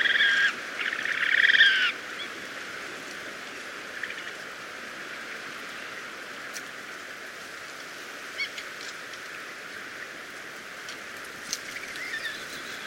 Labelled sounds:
Horned Grebe (Podiceps auritus)